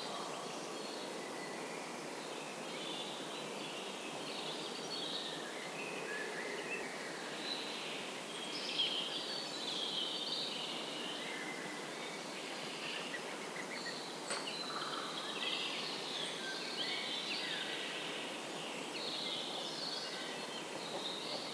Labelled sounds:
Stock Dove (Columba oenas)
- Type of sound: song